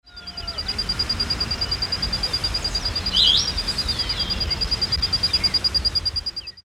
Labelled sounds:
Andean Tinamou (Nothoprocta pentlandii)
- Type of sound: song
- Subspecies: ambigua
- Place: Azuay: upper Yunguilla Valley, Ecuador
- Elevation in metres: 1700
- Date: 1999-05-18 12:10